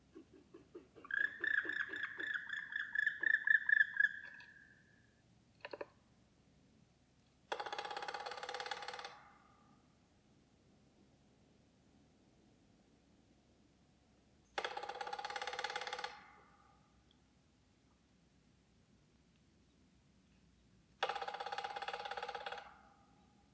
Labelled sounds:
Black Woodpecker (Dryocopus martius)
- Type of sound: drumming, flight call
- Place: Vindeln, Vindeln Municipality, Västerbottens län, Sweden
- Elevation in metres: 170
- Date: 2019-03-01 02:00